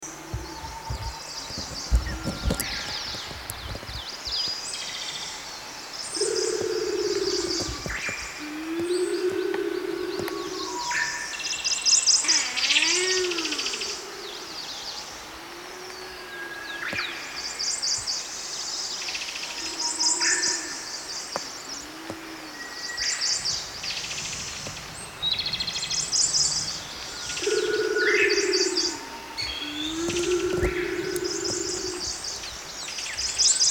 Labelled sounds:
Japanese Wood Pigeon (Columba janthina)
- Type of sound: song
- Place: Hachijojima, Izu Islands, Japan
- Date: 2000-05-03